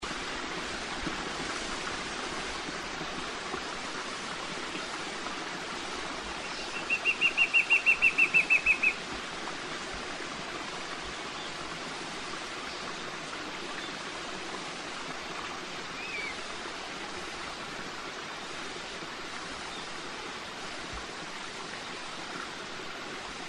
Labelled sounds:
Western Fire-eye (Pyriglena maura)
- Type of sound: song
- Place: Apa Apa forest, near Chulumani, Bolivia
- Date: 2006-04-18 09:00
- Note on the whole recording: first two songs are from male. Last phrase may have been the female